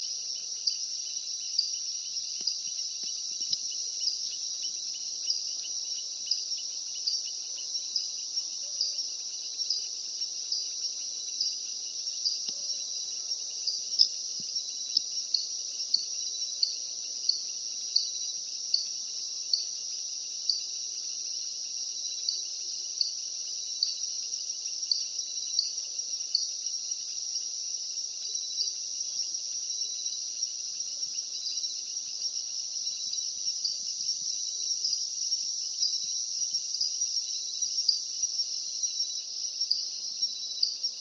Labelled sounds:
Scissor-tailed Nightjar (Hydropsalis torquata)
- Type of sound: song
- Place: Florianopolis, Santa Catarina, Brazil
- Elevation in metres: 0
- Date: 2011-12-03 22:30